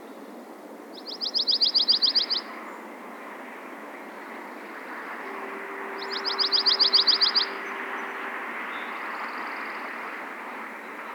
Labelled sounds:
Dark-eyed Junco (Junco hyemalis)
- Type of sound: song